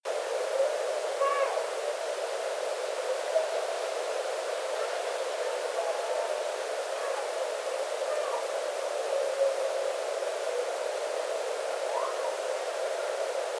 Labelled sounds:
Lesser Black-backed Gull (Larus fuscus)
- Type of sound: flight call, nocturnal flight call
- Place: Tarnos, Landes, Nouvelle-Aquitaine, France
- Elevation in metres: 40
- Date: 2018-03-11 03:30
- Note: Permanent night recording. Filter : amplification. Max intensity : 1160 Hz